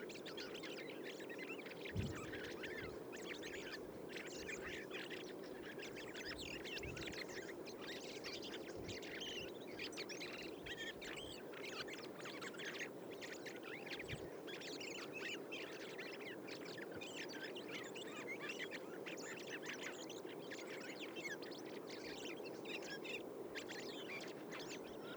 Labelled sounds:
Fieldfare (Turdus pilaris)